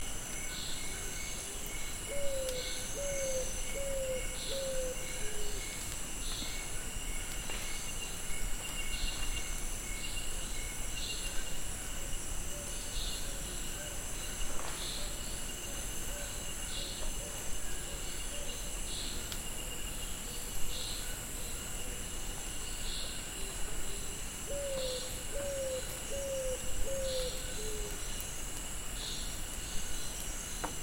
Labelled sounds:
Western Bronze-naped Pigeon (Columba iriditorques)
- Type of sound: song
- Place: Parc National de la Forêt de Taï, Ivory Coast
- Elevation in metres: 130
- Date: 2014-06-09 15:00